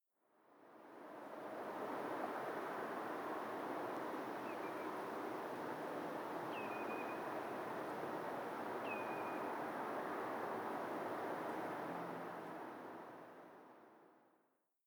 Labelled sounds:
Common Redshank (Tringa totanus)
- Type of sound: flight call, nocturnal flight call
- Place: Poznań, Poznań, wielkopolskie, Poland
- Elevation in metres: 90
- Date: 2019-06-10 01:00
- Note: High Pass Filtering (24dB/300Hz)